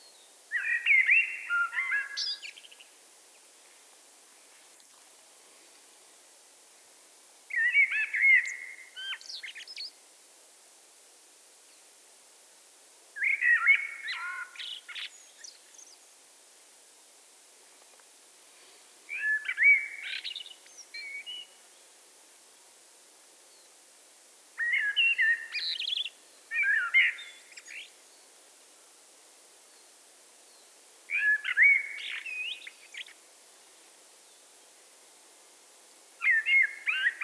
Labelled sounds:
Common Blackbird (Turdus merula)
- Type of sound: song